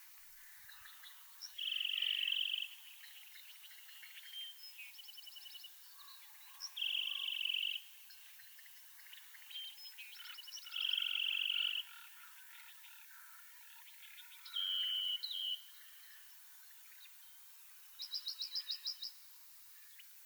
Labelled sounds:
Rock Wren (Salpinctes obsoletus)
- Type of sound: song